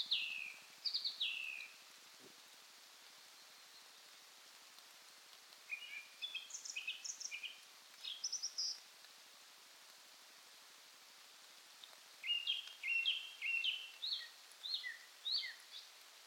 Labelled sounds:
Song Thrush (Turdus philomelos)
- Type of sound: song